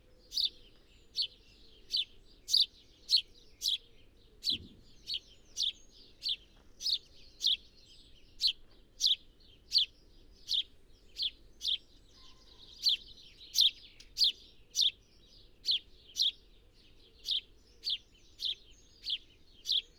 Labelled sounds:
House Sparrow (Passer domesticus)
- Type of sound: song